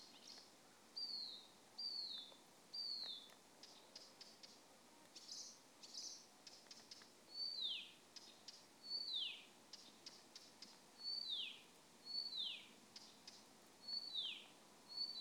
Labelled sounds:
Blyth's Reed Warbler (Acrocephalus dumetorum)
- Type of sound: song